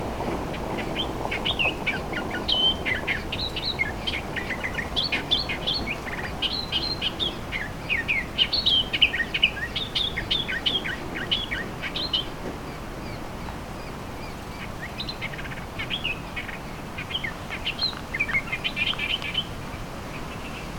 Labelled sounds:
Nauru Reed Warbler (Acrocephalus rehsei)
- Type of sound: song
- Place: Baiti, Nauru
- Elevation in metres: 30
- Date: 2017-02-25 03:00
- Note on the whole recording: Loud singing in understory